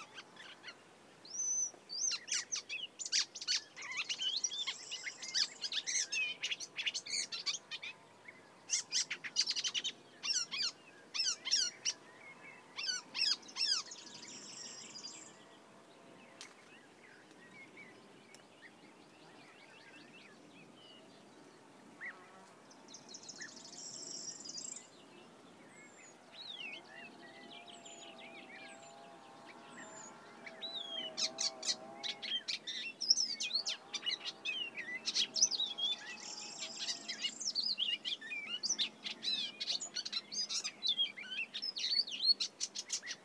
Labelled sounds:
Icterine Warbler (Hippolais icterina)
- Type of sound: song